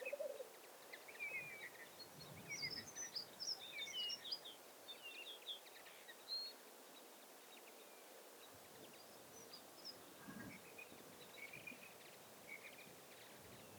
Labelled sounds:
Black Grouse (Lyrurus tetrix)
- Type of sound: song